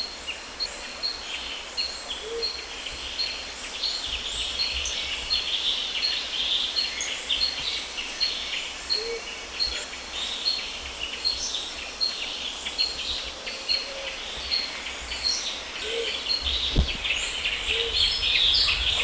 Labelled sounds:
Scaly Ground Roller (Geobiastes squamiger)
- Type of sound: song